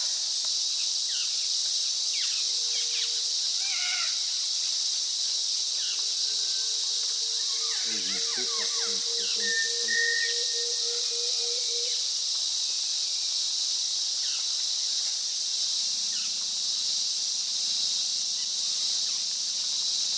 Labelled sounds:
Stephan's Emerald Dove (Chalcophaps stephani)
- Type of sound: call